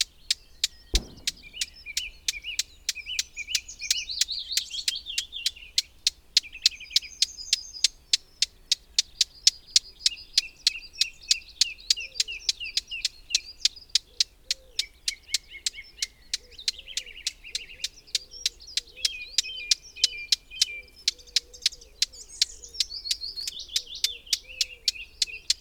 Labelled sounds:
Lesser Whitethroat (Curruca curruca)
- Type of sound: call